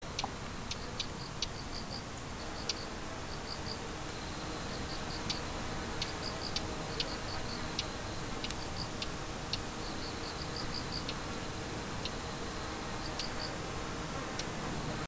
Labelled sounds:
Dusky Warbler (Phylloscopus fuscatus)
- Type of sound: call
- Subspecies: fuscatus
- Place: “ Near Cixi” Hangzhou Bay Wetlands Centre, China
- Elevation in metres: 5
- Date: 2010-10-09 12:00